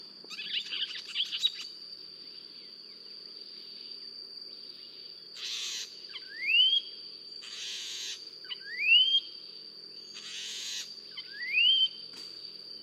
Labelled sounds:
Flores Monarch (Symposiachrus sacerdotum)
- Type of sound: call, song
- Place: Puarlolo, Flores, Indonesia
- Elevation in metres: 500
- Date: 2017-07-02 07:30